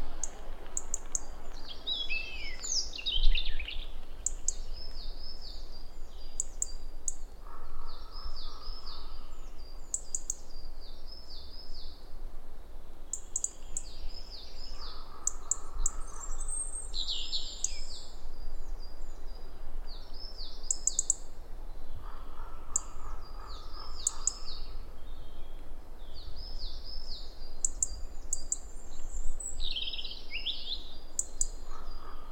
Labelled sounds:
European Robin (Erithacus rubecula)
- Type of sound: alarm call